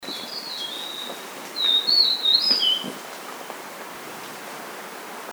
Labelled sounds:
Huet's Fulvetta (Alcippe hueti)
- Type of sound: song
- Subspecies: hueti
- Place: Emei Feng, Fujian, China
- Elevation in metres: 1000
- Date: 2014-05-13 10:39